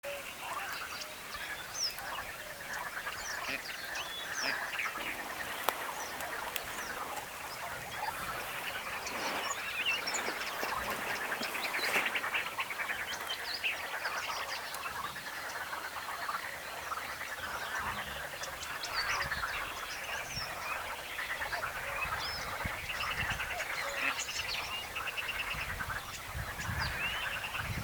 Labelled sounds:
Gadwall (Mareca strepera)
- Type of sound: call
- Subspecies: strepera
- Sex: male
- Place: Dombarovsky District, Orenburgskaya oblast, Russian Federation
- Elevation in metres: 280
- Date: 2014-05-18 06:00